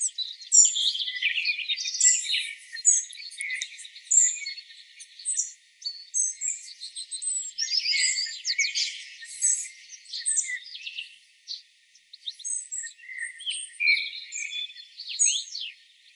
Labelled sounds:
European Robin (Erithacus rubecula)
- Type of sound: call